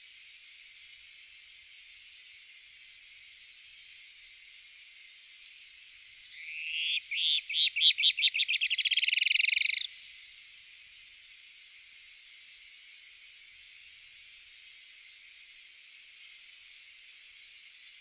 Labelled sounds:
Junin Canastero (Asthenes virgata)
- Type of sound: song